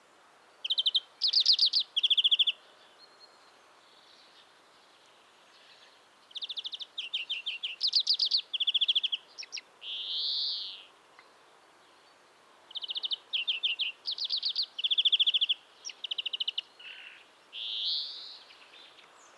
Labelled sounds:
European Greenfinch (Chloris chloris)
- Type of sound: song